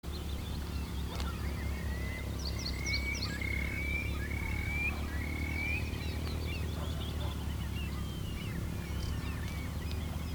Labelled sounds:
Terek Sandpiper (Xenus cinereus)
- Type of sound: song
- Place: Zapolyarnyy rayon, Nenetskiy, Russian Federation
- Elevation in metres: 0
- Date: 2017-06-22 23:00